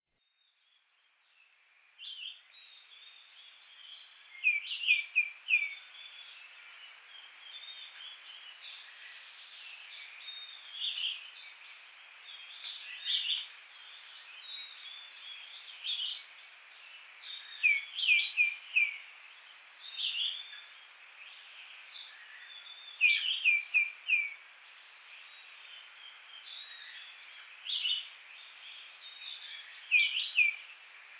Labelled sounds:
White-winged Becard (Pachyramphus polychopterus)
- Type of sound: song
- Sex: male
- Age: adult
- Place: Hotel Tinamú Birding Nature Reserve, Colombia
- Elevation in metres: 1200
- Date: 2022-07-10 05:58